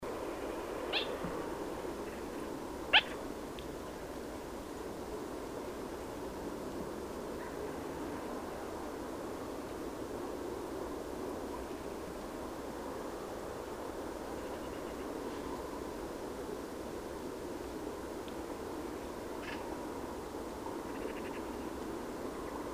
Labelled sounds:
Little Crake (Zapornia parva)
- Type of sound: call
- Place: Stawy w miejscowości Wilga, Ponds in Golden Oriole village, Poland
- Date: 2012-10-28 17:30
- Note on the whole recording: very evening